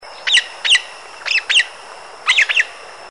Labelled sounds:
Scaly-headed Parrot (Pionus maximiliani)
- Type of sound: flight call
- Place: Entre Rios, Paraiso del Tordo, Tarija, Bolivia
- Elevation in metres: 1150
- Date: 2005-02-23 18:00